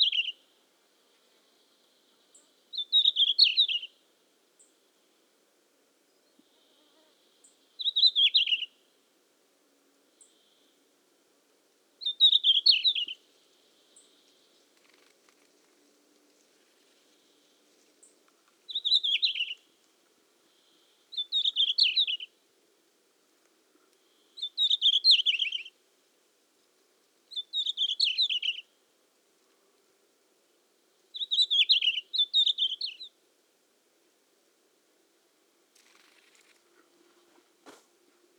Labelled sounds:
Red-flanked Bluetail (Tarsiger cyanurus)
- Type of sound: song